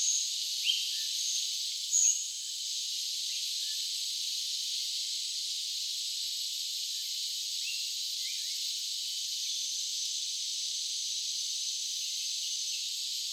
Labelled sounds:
Blue-eared Kingfisher (Alcedo meninting)